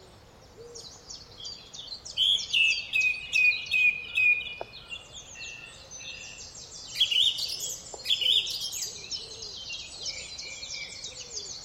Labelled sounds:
Song Thrush (Turdus philomelos)
- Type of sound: song